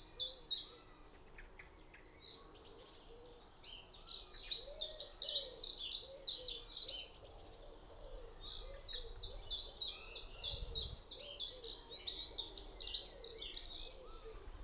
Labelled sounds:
Common Chiffchaff (Phylloscopus collybita)
- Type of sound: song